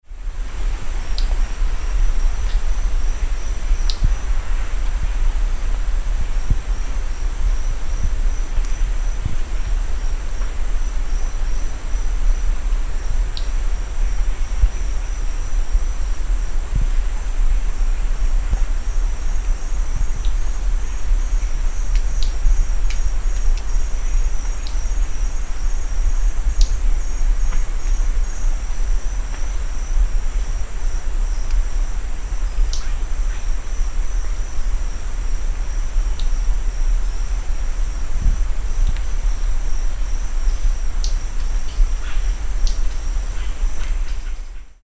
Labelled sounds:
Green-and-rufous Kingfisher (Chloroceryle inda)
- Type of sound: call
- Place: ARCC, Madre de Dios, Peru
- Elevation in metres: 150
- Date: 2009-07-28 15:20